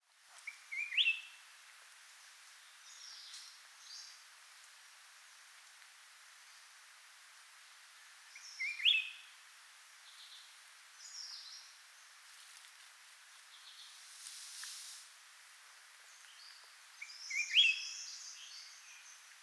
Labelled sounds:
Black-crested Bulbul (Rubigula flaviventris)
- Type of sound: song
- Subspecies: vantynei
- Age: adult
- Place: Doi San Ju - Doi Lang (near Malika), Mae Ai District, Chiang Mai, Thailand
- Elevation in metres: 1100
- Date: 2021-12-25 07:30